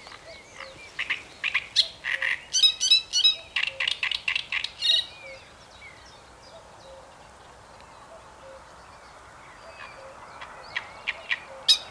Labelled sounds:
Great Reed Warbler (Acrocephalus arundinaceus)
- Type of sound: song